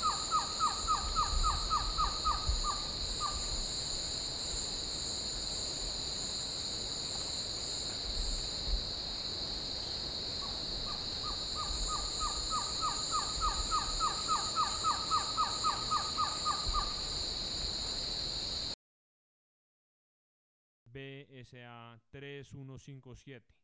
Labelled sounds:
Green-backed Trogon (Trogon viridis)